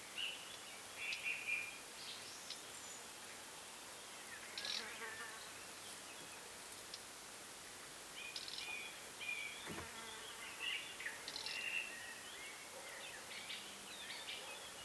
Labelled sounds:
Marsh Warbler (Acrocephalus palustris)
- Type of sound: "tek" call, alarm call, call, rattle
- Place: Gif-sur-Yvette, Essonne, Île-de-France, France
- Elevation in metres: 70
- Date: 2020-06-21 20:00
- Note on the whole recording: Sound trap, close to the nest